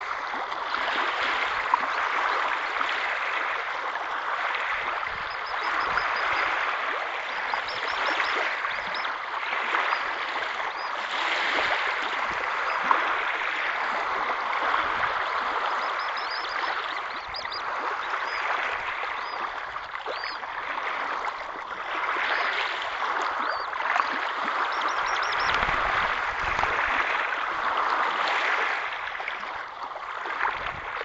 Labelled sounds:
Little Stint (Calidris minuta)
- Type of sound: call
- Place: Cheboksary, gorod Cheboksary, Chuvashia, Russian Federation
- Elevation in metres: 60
- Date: 2013-08-04 12:30